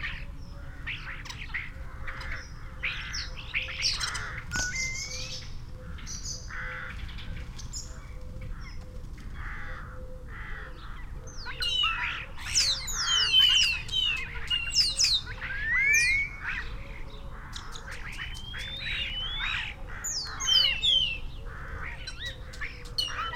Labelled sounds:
Common Starling (Sturnus vulgaris)